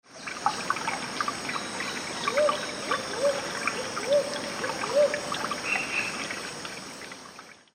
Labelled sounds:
Great Cuckoo-Dove (Reinwardtoena reinwardti)
- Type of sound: song
- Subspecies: griseotincta
- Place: Nekiei, Wario River, East Sepik Province, Papua New Guinea
- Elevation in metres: 65
- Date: 2011-02-26 08:50